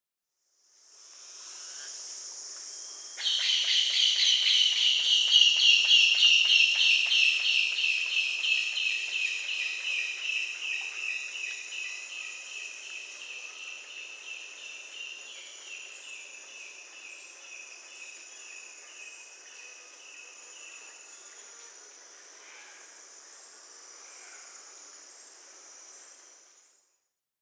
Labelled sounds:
Red-cheeked Parrot (Geoffroyus geoffroyi)
- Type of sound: call
- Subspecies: geoffroyi
- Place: near Marandan Weser, Batanta, Indonesia
- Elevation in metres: 30
- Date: 2019-08-26 08:30